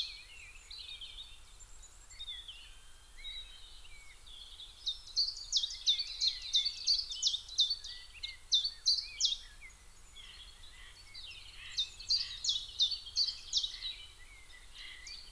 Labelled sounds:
Common Chiffchaff (Phylloscopus collybita)
- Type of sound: song